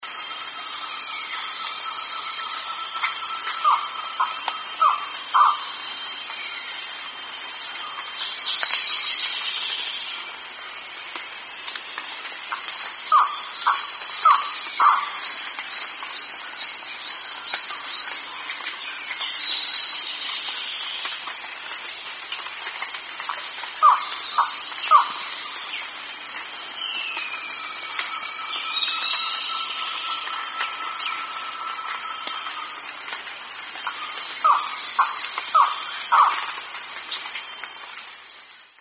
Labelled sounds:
Manu Antbird (Cercomacra manu)
- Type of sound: song
- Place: Cristalino Jungle Lodge, MT, Brazil
- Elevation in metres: 250
- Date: 2000-09-13 7:23
- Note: Terra firme forest. Natural song of male, moving through bamboo